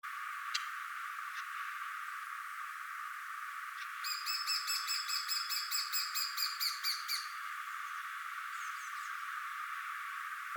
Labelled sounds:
Lesser Spotted Woodpecker (Dryobates minor)
- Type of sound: call
- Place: Cheboksary, gorod Cheboksary, Республика Чувашская - Чувашия, Russian Federation
- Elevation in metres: 190
- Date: 2014-07-10 13:00